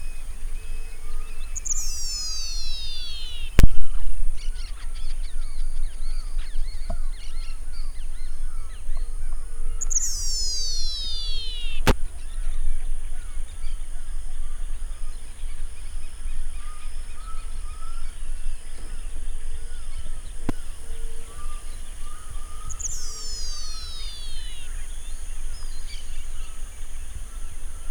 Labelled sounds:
Yellowish Pipit (Anthus lutescens)
- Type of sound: flight song, song
- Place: Estancia San Francisco, Bolivia
- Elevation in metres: 160
- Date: 2015-09-03 07:30
- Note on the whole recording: One bird flying in wide circles above seasonally flooded pasture with very short grass bordering a wetland. Some cable noise/interference as I had to turn and move the microphone constantly to keep it pointing at the bird